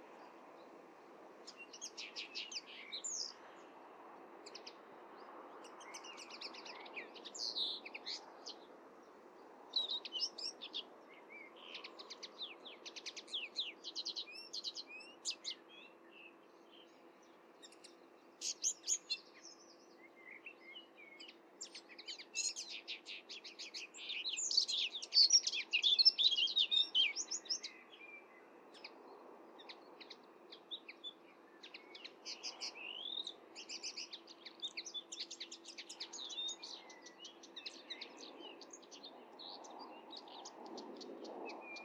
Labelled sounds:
Common Linnet (Linaria cannabina)
- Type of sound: song